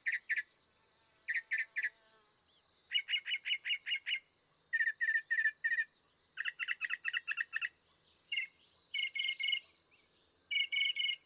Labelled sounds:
Northern Mockingbird (Mimus polyglottos)